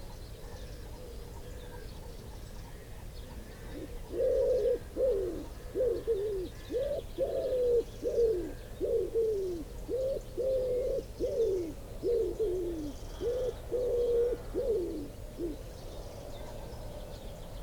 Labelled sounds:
Common Wood Pigeon (Columba palumbus)